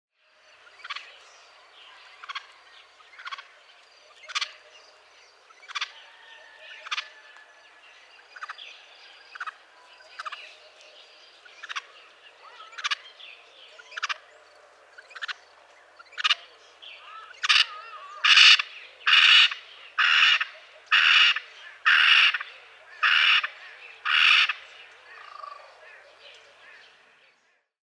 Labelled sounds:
Clapperton's Spurfowl (Pternistis clappertoni)
- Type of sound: call, song
- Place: Simbo resort, Lake Langano, Ethiopia
- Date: 2015-12-09 7:00
- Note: Male bird displaying with low-hanging wings in front of female, on small open patch amidst taller grass and scrub